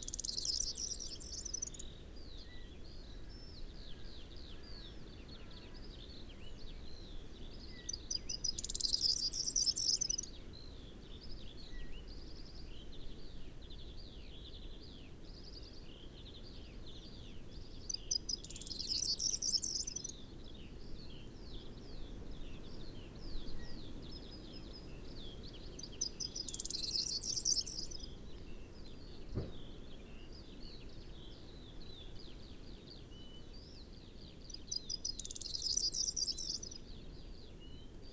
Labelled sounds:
Corn Bunting (Emberiza calandra)
- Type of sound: song